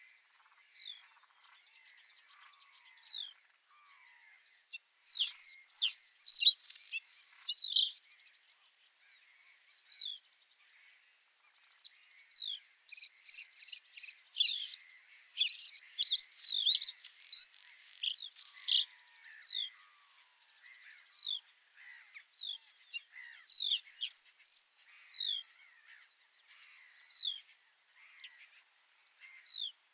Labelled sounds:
Bluethroat (Luscinia svecica)
- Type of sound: song